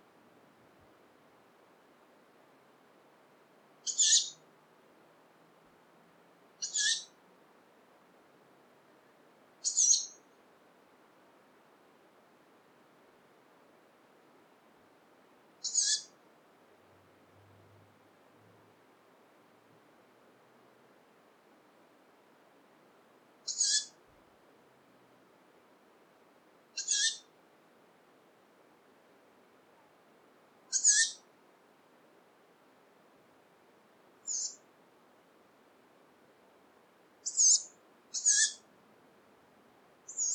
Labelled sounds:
Tawny Owl (Strix aluco)
- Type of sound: begging call